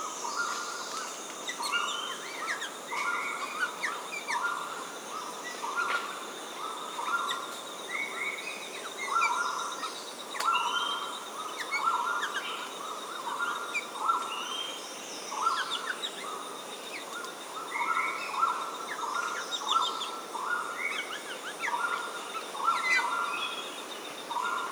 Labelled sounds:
White-cheeked Laughingthrush (Pterorhinus vassali)
- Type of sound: call